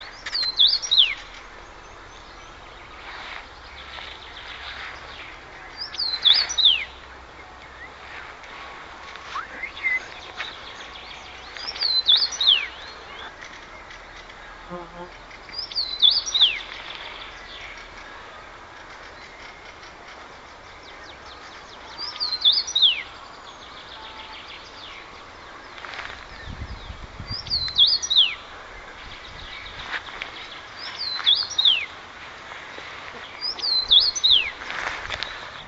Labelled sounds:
Common Rosefinch (Carpodacus erythrinus)
- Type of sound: song
- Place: Russian Federation Urzhumka, Russian Federation
- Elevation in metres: 60
- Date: 2009-05-16